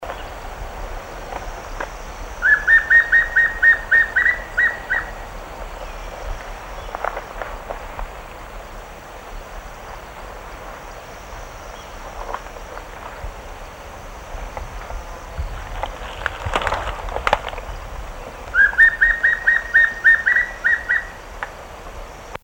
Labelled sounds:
Wing-barred Piprites (Piprites chloris)
- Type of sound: song
- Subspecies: antioquiae
- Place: Reserva La Serrana (Vereda La Serrana), Anori, Antioquia, Colombia
- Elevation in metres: 1800
- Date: 2000-06-05 16:00